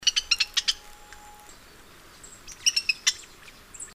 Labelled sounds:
Virginia Rail (Rallus limicola)
- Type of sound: call
- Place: Rocky Point Bird Observatory, Metchosin, Vancouver Island, BC, Canada
- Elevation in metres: 0
- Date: 2014-08-01 08:55